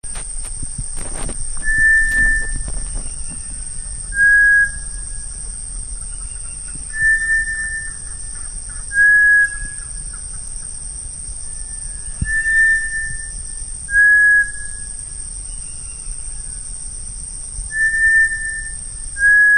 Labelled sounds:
Cinereous Tinamou (Crypturellus cinereus)
- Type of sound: song
- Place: Puerto Lopez, Meta, Colombia
- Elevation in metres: 170
- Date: 2013-03-04 11:00